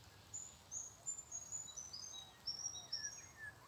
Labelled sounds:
Rufous Fantail (Rhipidura rufifrons)
- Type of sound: song
- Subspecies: intermedia
- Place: Aspley, Brisbane City, Queensland, Australia
- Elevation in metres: 30
- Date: 2019-10-12 05:56